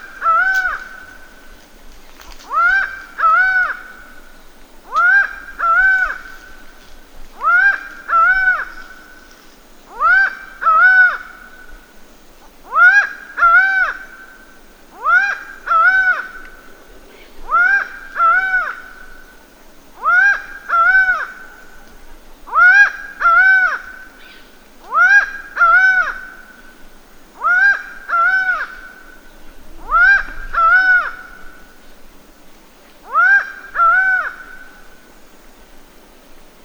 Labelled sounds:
Laughing Falcon (Herpetotheres cachinnans)
- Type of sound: canto